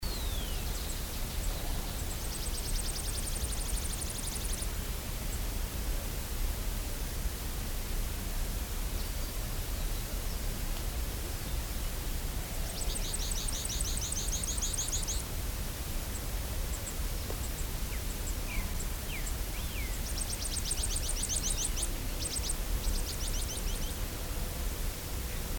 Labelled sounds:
Grassland Yellow Finch (Sicalis luteola)
- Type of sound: song
- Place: Finca El Emporio (represa), Villa de Leyva, Boyaca, Colombia
- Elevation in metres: 2000
- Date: 2002-06-04